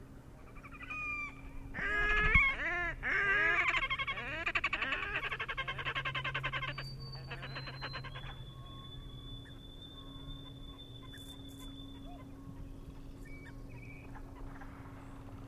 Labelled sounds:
Red-necked Grebe (Podiceps grisegena)
- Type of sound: song
- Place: Moose Lake Alberta, Canada
- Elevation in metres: 550
- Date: 2017-05-22 21:11
- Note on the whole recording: Pair of RNGR Modifications: None